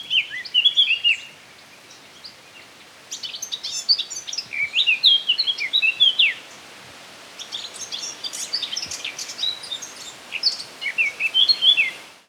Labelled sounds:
Eurasian Blackcap (Sylvia atricapilla)
- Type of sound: song
- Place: Santiago (near Tavira), Tavira, Faro, Portugal
- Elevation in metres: 10
- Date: 2020-05-09 20:18